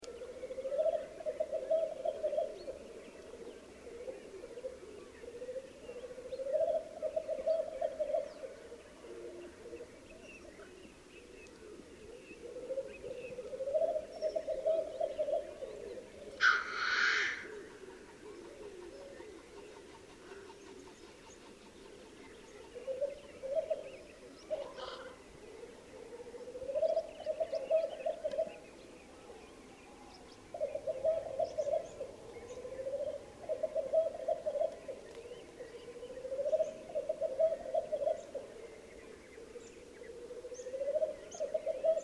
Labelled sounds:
Black Grouse (Lyrurus tetrix)
- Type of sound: song
- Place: Stormossen, Ryholm, Västergötland, Sweden
- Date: 2009-04-10
- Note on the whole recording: song from a solo male